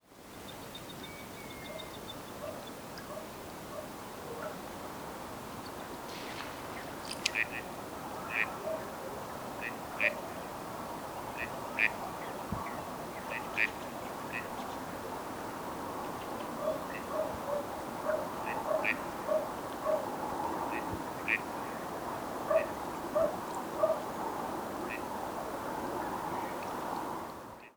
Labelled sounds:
Gadwall (Mareca strepera)
- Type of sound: call
- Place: Luz de Tavira, Tavira, Faro District, Portugal
- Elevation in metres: 0
- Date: 2023-01-23 18:24